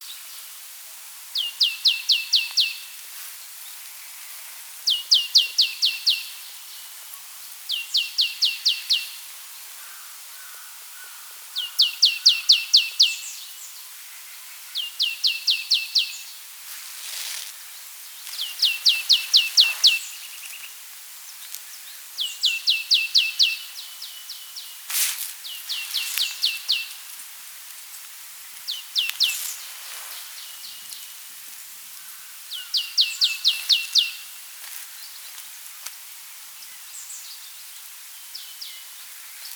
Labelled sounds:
Marsh Tit (Poecile palustris)
- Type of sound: song
- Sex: male
- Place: Nijkerk, Nijkerk, Gelderland, Netherlands
- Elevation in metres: 10
- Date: 2016-04-19 09:00